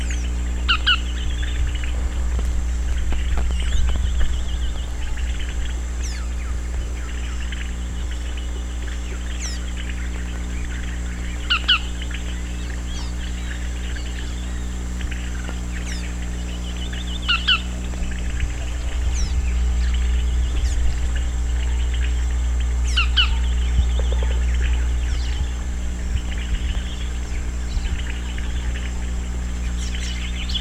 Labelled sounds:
Red-and-white Spinetail (Certhiaxis mustelinus)
- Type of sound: call, song
- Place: Itapiranga, Amazonas, Brazil
- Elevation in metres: 10
- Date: 2017-02-23 07:30